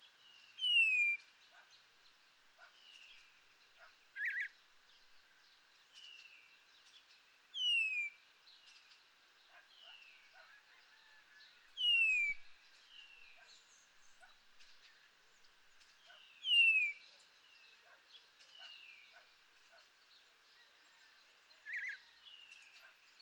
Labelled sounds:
Rufous-backed Thrush (Turdus rufopalliatus)
- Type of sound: call
- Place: Magdalena Contreras (near Ciudad de México), Ciudad de México, Mexico
- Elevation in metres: 2600
- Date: 2023-02-09 07:26